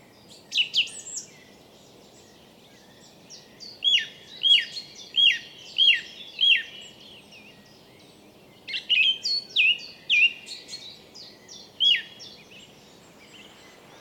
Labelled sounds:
Song Thrush (Turdus philomelos)
- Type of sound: song